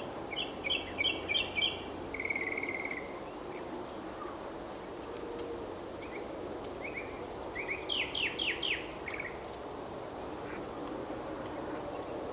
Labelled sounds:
Common Nightingale (Luscinia megarhynchos)
- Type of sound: song